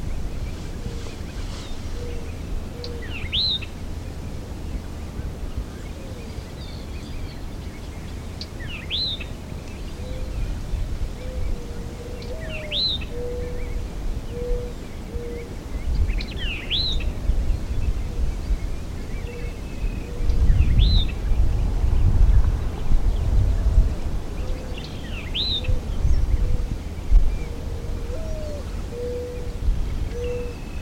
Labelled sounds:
White-eyed Vireo (Vireo griseus)
- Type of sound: song